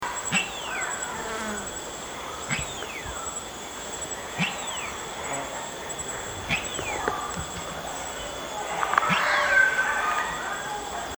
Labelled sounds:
Red-billed Curassow (Crax blumenbachii)
- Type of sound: call
- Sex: male
- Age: adult
- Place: Fazenda Cupido e Refúgio, Linhares, Linhares, Espírito Santo, Brazil
- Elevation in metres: 20
- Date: 2020-11-29 07:00